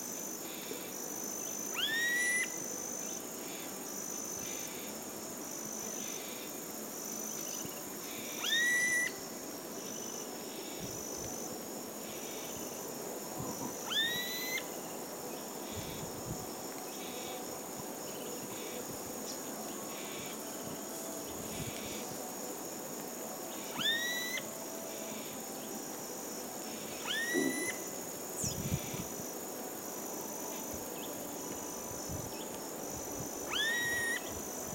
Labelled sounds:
Smooth-billed Ani (Crotophaga ani)
- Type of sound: call